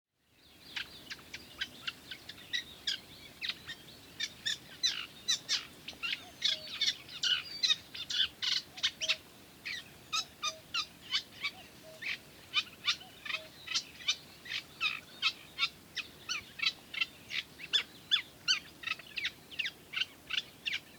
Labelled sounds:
Eurasian Reed Warbler (Acrocephalus scirpaceus)
- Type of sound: song
- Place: Behshahr, Mazandaran Province, Iran
- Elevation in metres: -30
- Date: 2022-04-24 07:00
- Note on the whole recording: With Fereydoon Gharaei. sd702 + me 66